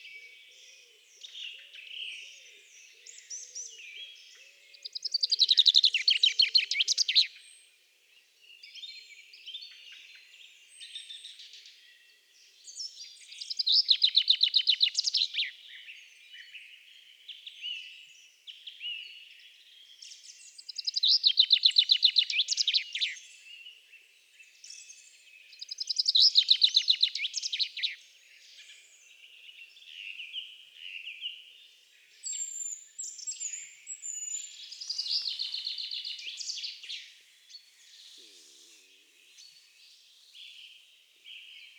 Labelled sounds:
Hazel Grouse (Tetrastes bonasia)
- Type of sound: song